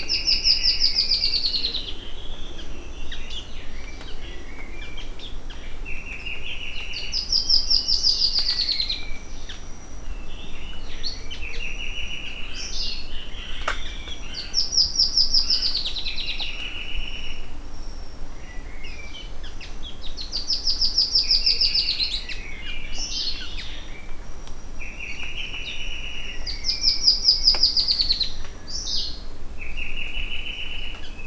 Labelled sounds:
Dot-winged Antwren (Microrhopias quixensis)
- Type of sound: song